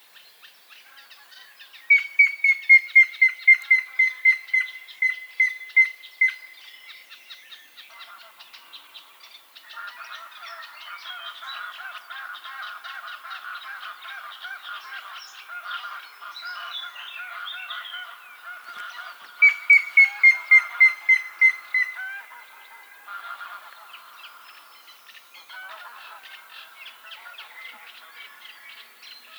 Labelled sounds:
Grey-headed Woodpecker (Picus canus)
- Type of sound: song
- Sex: male
- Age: adult
- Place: Oberhauser Weiher, near Issing, Landsberg/Lech, Upper Bavaria, Bavaria, Germany
- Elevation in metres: 650
- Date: 2023-05-13 08:28
- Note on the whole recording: in a tree between street and water, weather cold and damp